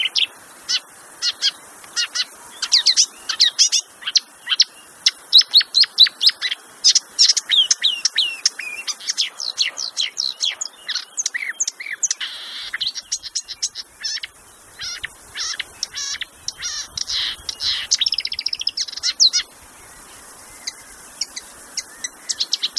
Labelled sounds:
Marsh Warbler (Acrocephalus palustris)
- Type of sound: song